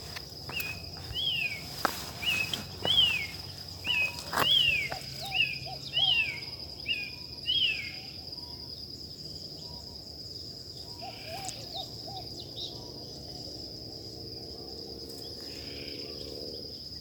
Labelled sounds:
Varied Triller (Lalage leucomela)
- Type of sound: song
- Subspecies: rufiventris
- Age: adult
- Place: Leanyer, City of Darwin, Northern Territory, Australia
- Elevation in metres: 10
- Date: 2021-11-13 06:34